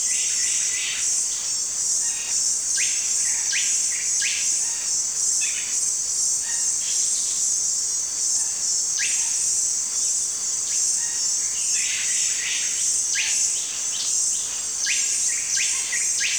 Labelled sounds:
Common Square-tailed Drongo (Dicrurus ludwigii)
- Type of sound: call